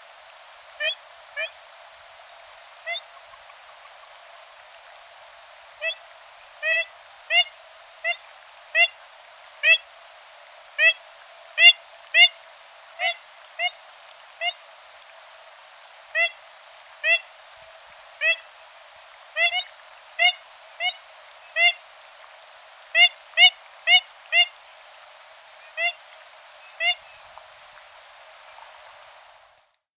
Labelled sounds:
Andean Avocet (Recurvirostra andina)
- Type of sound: call